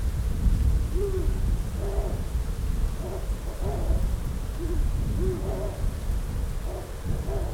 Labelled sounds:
Ural Owl (Strix uralensis)
- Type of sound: call, song
- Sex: female, male
- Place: Trešková, Mokrá Lúka, Revúca District, Banská Bystrica Region, Slovakia
- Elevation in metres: 460
- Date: 2015-06-04 19:30
- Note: no filtering, old mixed forest, cat from long accoustic monitoring